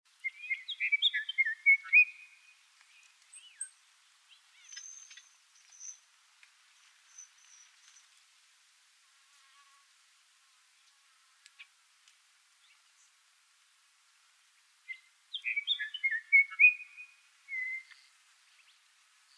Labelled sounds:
Scott's Oriole (Icterus parisorum)
- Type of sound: song
- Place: Portal, Arizona, United States
- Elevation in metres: 1400
- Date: 2013-05-08 10:04